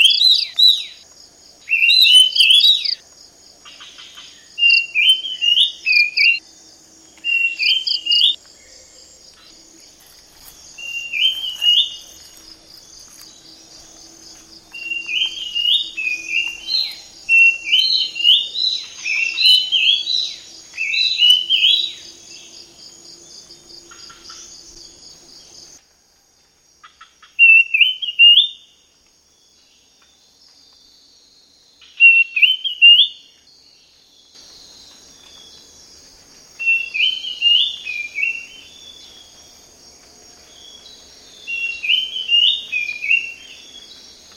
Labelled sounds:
White-chested Babbler (Pellorneum rostratum)